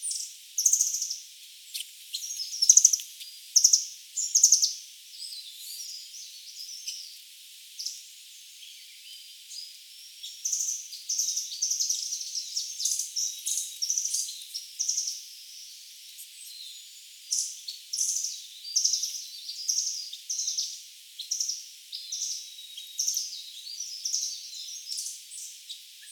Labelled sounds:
Blue Nuthatch (Sitta azurea)
- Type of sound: call
- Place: Gunung Gede, Java, Indonesia
- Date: 2018-02-26 09:21